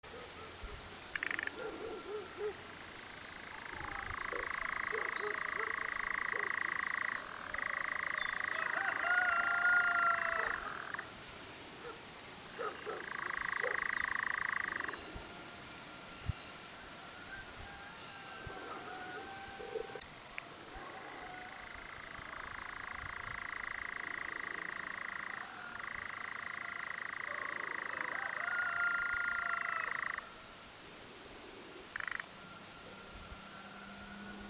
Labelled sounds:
European Nightjar (Caprimulgus europaeus)
- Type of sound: song
- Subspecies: meridionalis
- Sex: male
- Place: Abchasia, Pizunda, Georgia
- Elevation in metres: 80
- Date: 2014-08-22 06:00